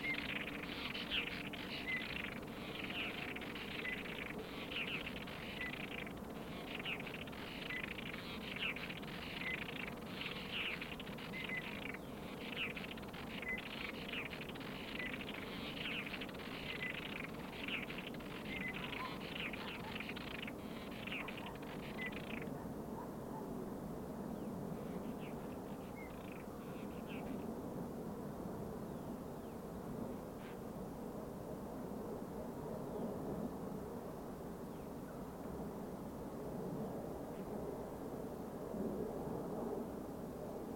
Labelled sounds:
Apolinar's Wren (Cistothorus apolinari)
- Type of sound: song